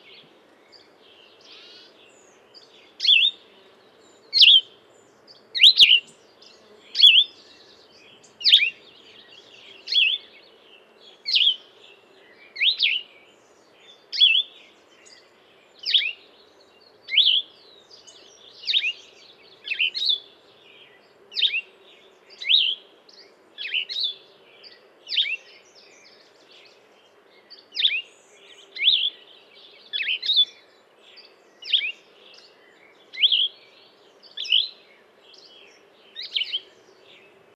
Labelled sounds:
Cassin's Vireo (Vireo cassinii)
- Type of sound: song